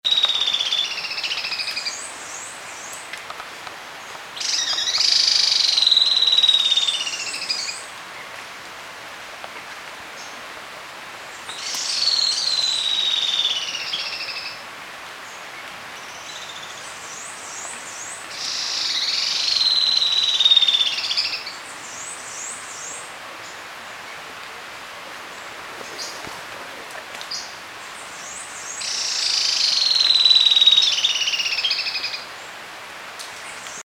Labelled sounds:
Rufous-breasted Leaftosser (Sclerurus scansor)
- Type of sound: song
- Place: Cruzília, Minas Gerais, Brazil
- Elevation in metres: 1000
- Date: 2011-06-26 07:15